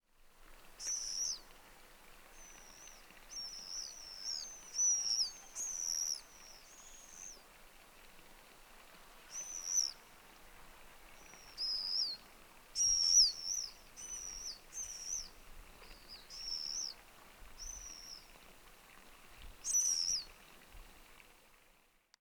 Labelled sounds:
Plain Swift (Apus unicolor)
- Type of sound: call, flight call
- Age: adult
- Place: Isla de la Palma (near Tazacorte), Santa Cruz de Tenerife, Canarias, Spain
- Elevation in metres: 80
- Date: 2022-04-24 20:00
- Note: Flock of swifts feeding in the air and flying over the lava, from the recent eruption of the volcano